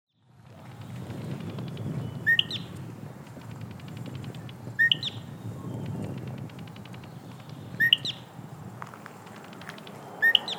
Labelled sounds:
New Zealand Fernbird (Poodytes punctatus)
- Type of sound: song
- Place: Pakihi, Okarito, New Zealand
- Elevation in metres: 80
- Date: 2018-11-21 11:00
- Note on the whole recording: Response to playback from a bird at edge of brushy marsh, usually within about 2m of ground, circling us